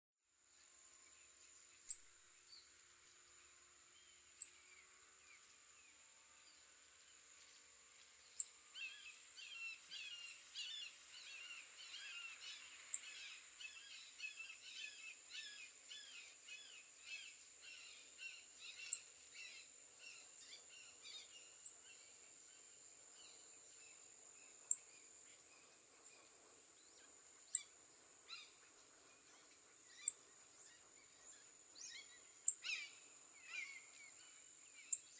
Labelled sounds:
Cape May Warbler (Setophaga tigrina)
- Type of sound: call, flight call
- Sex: male
- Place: Flamingo, Everglades National Park, Florida, United States
- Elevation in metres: 0
- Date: 2014-01-26 10:59
- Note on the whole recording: third and fifth calls in flight, actively feeding in fig tree